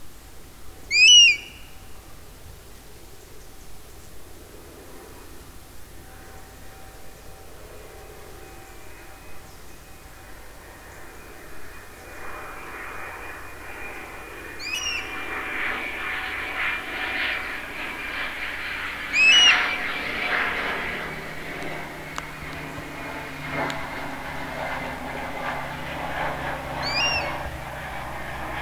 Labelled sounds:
European Honey Buzzard (Pernis apivorus)
- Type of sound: call, flight call
- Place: Clairefontaine-en-Yvelines, Yvelines, Île-de-France, France
- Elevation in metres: 140
- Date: 2012-07-29 10:30
- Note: breeding calls, territorial calls